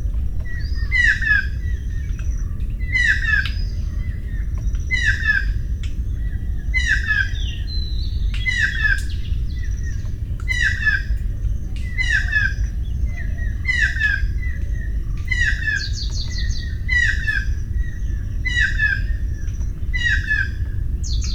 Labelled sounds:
Stork-billed Kingfisher (Pelargopsis capensis)
- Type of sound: call